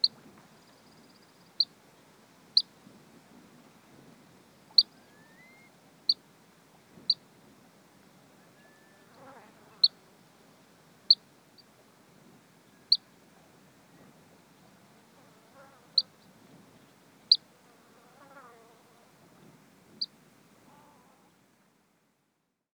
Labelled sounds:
Kentish Plover (Charadrius alexandrinus)